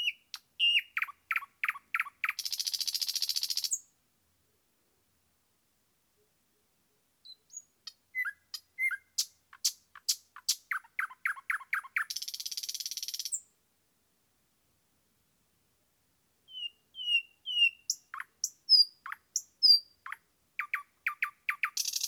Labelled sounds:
Thrush Nightingale (Luscinia luscinia)
- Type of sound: song